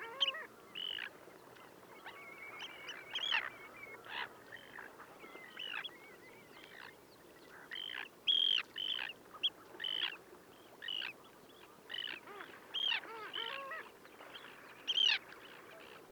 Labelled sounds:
Arctic Tern (Sterna paradisaea)
- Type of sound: call